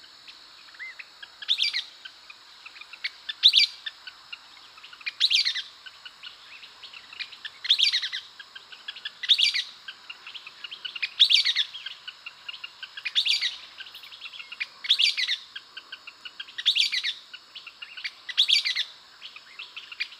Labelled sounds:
Western Kingbird (Tyrannus verticalis)
- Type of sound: dawn song